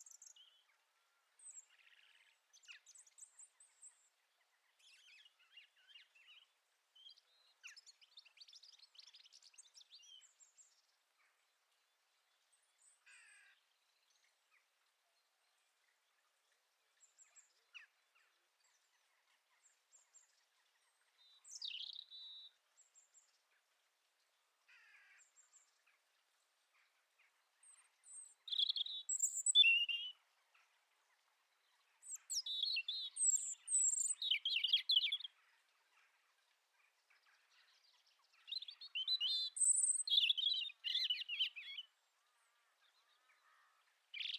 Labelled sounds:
European Robin (Erithacus rubecula)